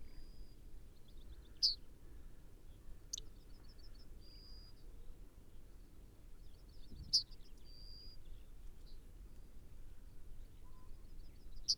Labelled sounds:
Yellowhammer (Emberiza citrinella)
- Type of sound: call
- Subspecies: citrinella
- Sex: female
- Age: adult
- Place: Ryedale District (near West Lutton), North Yorkshire, England, United Kingdom
- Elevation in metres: 90
- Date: 2022-01-06 07:47
- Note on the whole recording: Yellowhammer call ... not edited ... background noise ... two males in close proximity